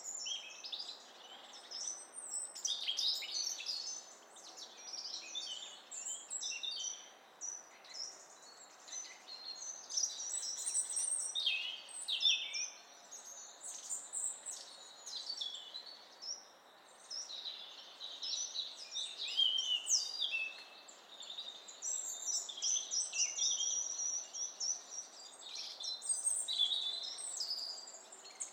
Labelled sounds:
European Robin (Erithacus rubecula)
- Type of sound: song